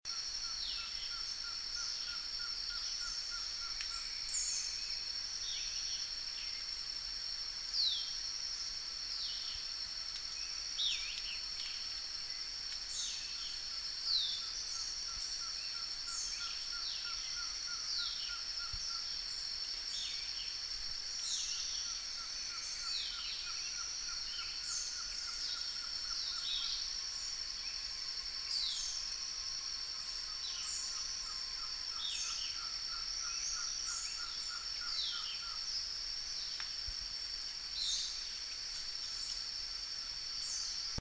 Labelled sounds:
Greenish Elaenia (Myiopagis viridicata)
- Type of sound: song
- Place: Barra do Monte Alegre, Chapecó, Santa Catarina, Brazil
- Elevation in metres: 395
- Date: 2010-01-30